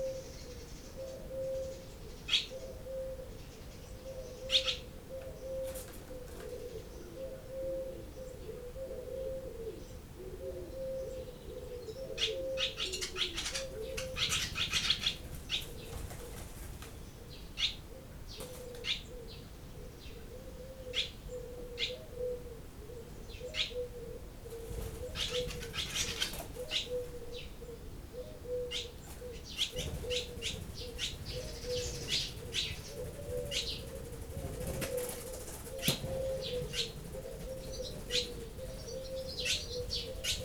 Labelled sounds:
Barn Swallow (Hirundo rustica)
- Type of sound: call